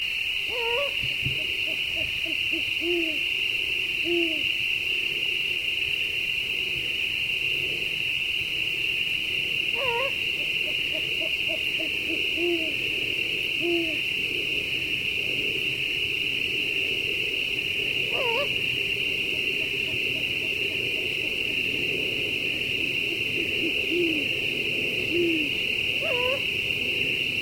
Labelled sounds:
Great Horned Owl (Bubo virginianus)
- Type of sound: call
- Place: Windy Gap, San Gabriel Mountains, Los Angeles County, California, United States
- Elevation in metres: 1600
- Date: 2015-09-30 22:39